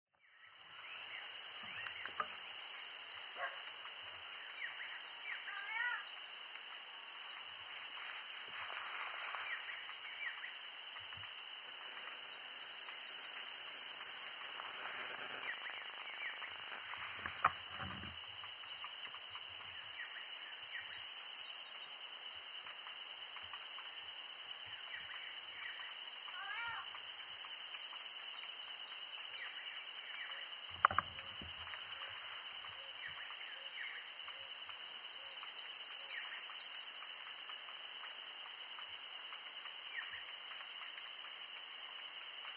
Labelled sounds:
Bananaquit (Coereba flaveola)
- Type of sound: song
- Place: Finca Agroturistica Dulima, LLanitos, Ibague, Tolima, Colombia
- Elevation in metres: 1700
- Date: 2021-09-02 06:17